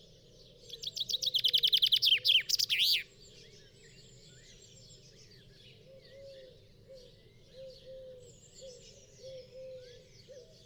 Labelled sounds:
Eurasian Blue Tit (Cyanistes caeruleus)
- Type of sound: song